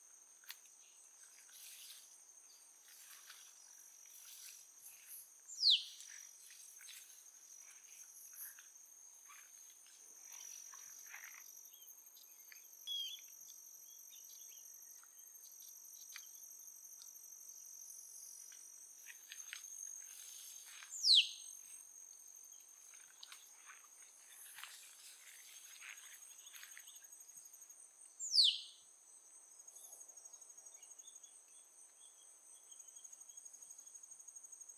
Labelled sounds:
South Melanesian Cuckooshrike (Coracina caledonica)
- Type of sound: call